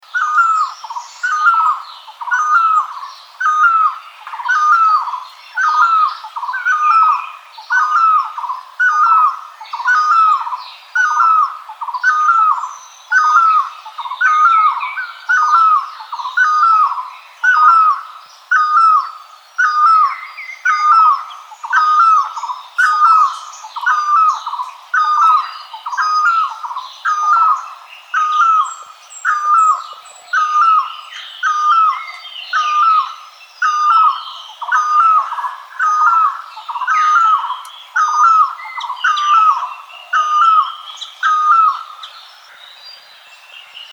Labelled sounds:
Great Barbet (Psilopogon virens)
- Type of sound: song
- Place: Doi Chiang Dao, Thailand
- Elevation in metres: 550
- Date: 2012-03-28